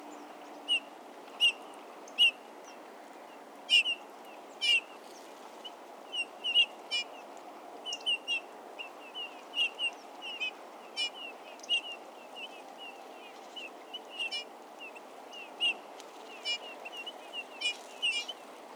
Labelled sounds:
Eurasian Bullfinch (Pyrrhula pyrrhula)
- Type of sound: call
- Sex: female, male
- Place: Hörnefors, Umeå, Västerbottens län, Sweden
- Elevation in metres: 10
- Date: 2018-10-16 08:00